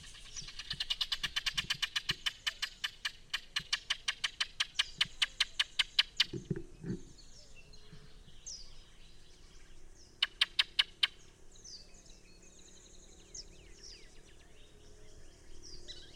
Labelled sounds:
Cactus Wren (Campylorhynchus brunneicapillus)
- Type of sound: call
- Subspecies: brunneicapillus
- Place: El Fuerte, Sinaloa, Mexico
- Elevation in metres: 130
- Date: 2019-07-13 09:00